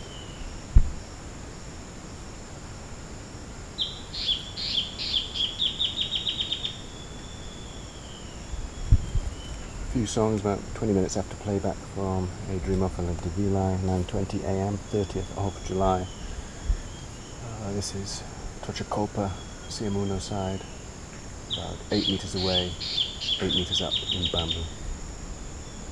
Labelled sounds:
Striated Antbird (Drymophila devillei)
- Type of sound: song